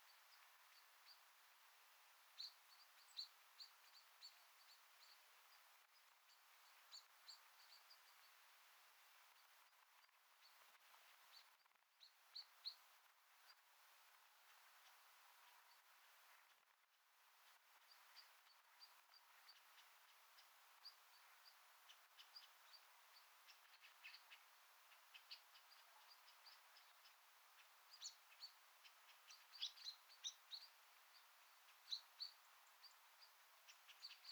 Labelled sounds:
Common Blackbird (Turdus merula)
- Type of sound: call